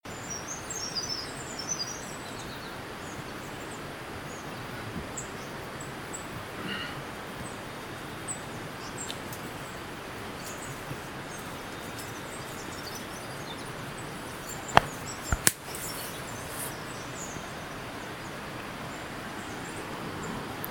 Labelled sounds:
Blue-headed Sunbird (Cyanomitra alinae)
- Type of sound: song
- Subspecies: alinae
- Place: Rwenzori Mountains, Western Region, Uganda
- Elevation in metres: 2000
- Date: 2023-07-01 10:00